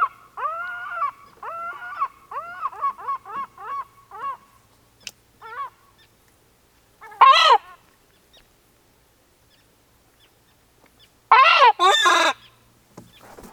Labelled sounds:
Caspian Gull (Larus cachinnans)